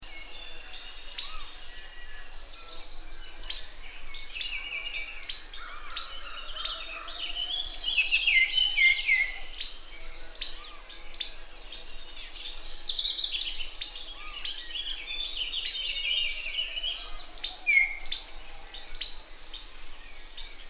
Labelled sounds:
Least Flycatcher (Empidonax minimus)
- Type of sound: call, song
- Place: 3 km south of Fishing Lake, SK, Canada
- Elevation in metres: 3
- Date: 2013-05-28 05:15